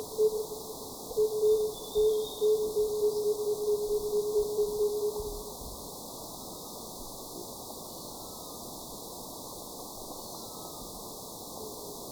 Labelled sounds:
Tambourine Dove (Turtur tympanistria)
- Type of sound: call